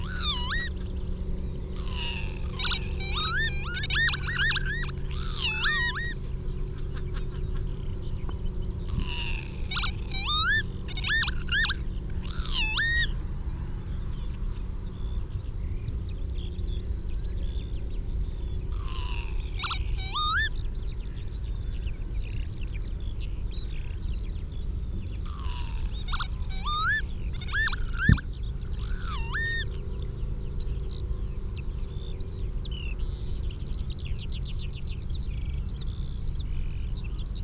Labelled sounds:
Northern Lapwing (Vanellus vanellus)
- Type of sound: song
- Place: Ryedale District (near West Lutton), North Yorkshire, England, United Kingdom
- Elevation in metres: 100
- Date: 2009-04-14
- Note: Lapwing song ... not filtered ... parabolic ... background noise ... recorded early morning